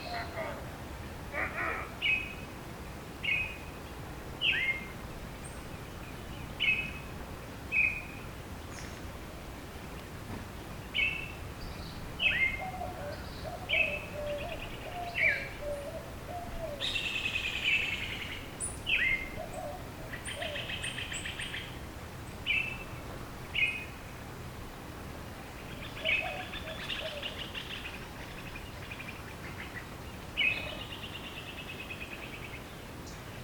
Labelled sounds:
Red-legged Thrush (Turdus plumbeus)
- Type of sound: song